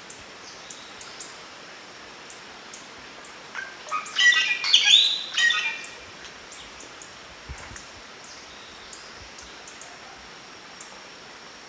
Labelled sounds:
Golden-tufted Mountain Grackle (Macroagelaius imthurni)
- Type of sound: song